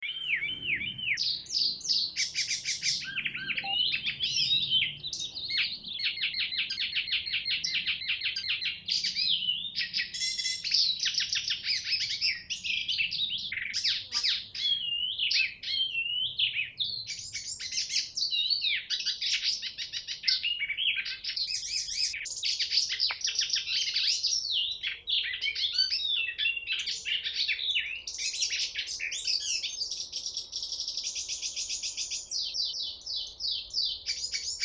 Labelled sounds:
Icterine Warbler (Hippolais icterina)
- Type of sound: song
- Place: Elverum, Hedmark, Norway
- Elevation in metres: 200
- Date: 2013-06-05 18:00
- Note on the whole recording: A recording in tribute to Alicia